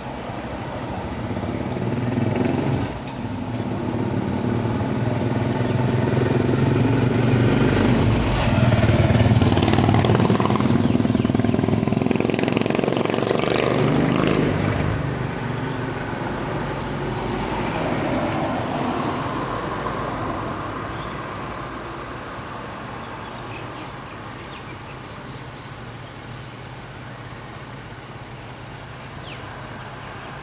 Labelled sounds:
Common Myna (Acridotheres tristis)